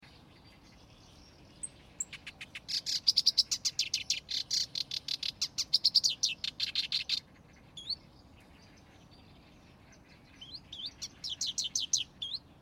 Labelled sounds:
Black-browed Reed Warbler (Acrocephalus bistrigiceps)
- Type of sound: song
- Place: Beijing, Yuanmingyuan Park, China
- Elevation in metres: 50
- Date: 2022-05-28 06:30
- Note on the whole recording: zoom h1n